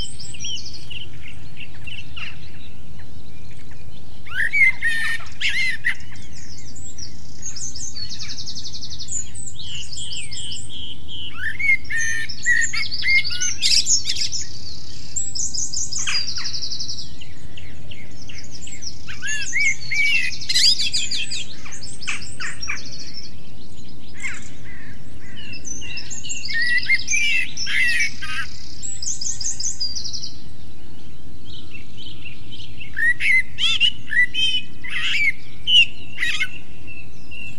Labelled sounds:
Common Blackbird (Turdus merula)
- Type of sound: song